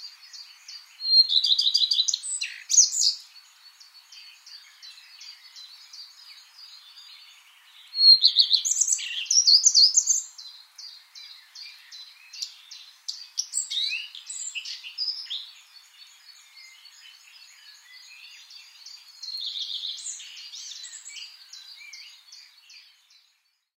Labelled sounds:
Common Redstart (Phoenicurus phoenicurus)
- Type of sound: Song